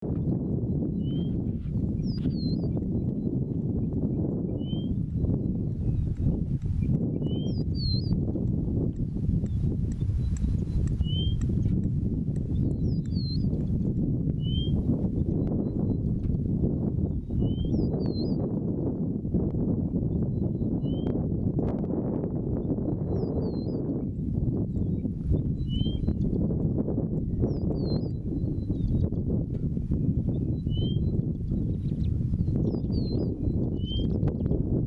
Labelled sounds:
Rufous-naped Lark (Mirafra africana)
- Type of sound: call
- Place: Grassland near Bultfontein rd, Bloemfontein, Free State, South Africa
- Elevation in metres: 1300
- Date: 2018-11-10 07:30